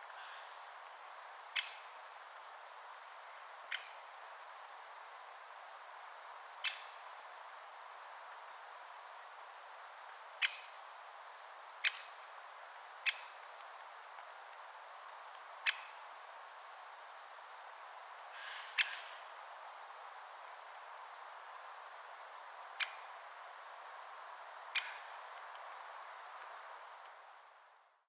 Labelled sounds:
Great Spotted Woodpecker (Dendrocopos major)
- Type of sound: call